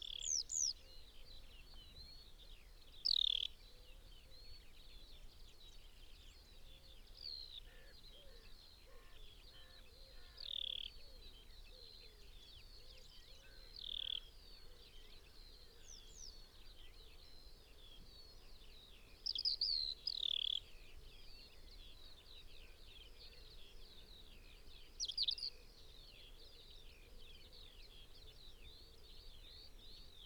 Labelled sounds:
Western Yellow Wagtail (Motacilla flava)
- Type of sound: call